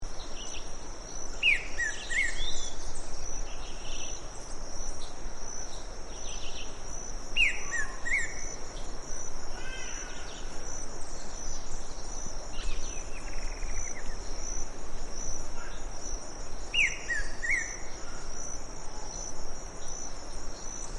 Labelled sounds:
Black-throated Grosbeak (Saltator fuliginosus)
- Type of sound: song
- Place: Fazenda Angelim, Ubatuba, SP, Brazil
- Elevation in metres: 30
- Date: 2011-12-01 09:13
- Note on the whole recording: Song bout from an unseen bird at an ecotone between lowland Atlantic forest and an open, grassy area